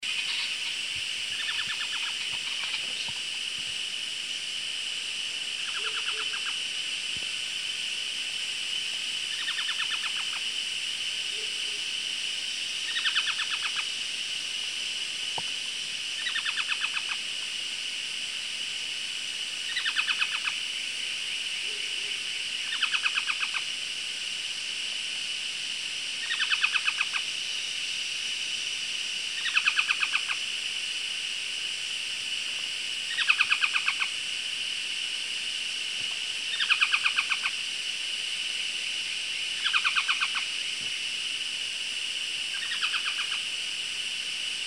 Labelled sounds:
Chiriqui Foliage-gleaner (Automolus exsertus)
- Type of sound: song
- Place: La Gamba, Puntarenas, Costa Rica
- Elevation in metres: 80
- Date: 2019-02-11 02:30